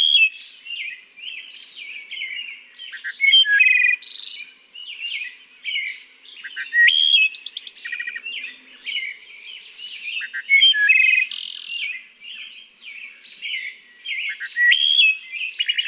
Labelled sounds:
Wood Thrush (Hylocichla mustelina)
- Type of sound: dawn song